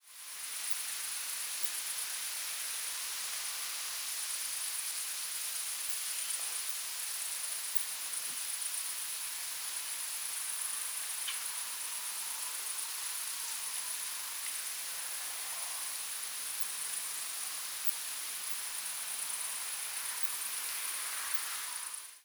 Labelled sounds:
Common Pipistrelle (Pipistrellus pipistrellus)
- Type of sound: song
- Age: adult
- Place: Hochdorf / Enz, Baden-Württemberg, Germany
- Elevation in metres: 360
- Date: 2023-08-02 23:24
- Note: Pipistrellus sp identified by Ulf Elman. It should be P. pipistrellus, as it is the only P. sp that occurs in my area. Volume +20 dB, HPF 3000 Hz 6 dB